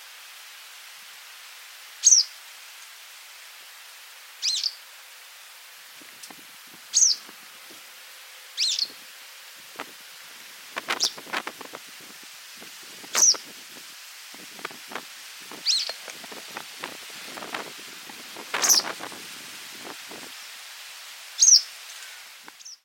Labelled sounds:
Western Yellow Wagtail (Motacilla flava)
- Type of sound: call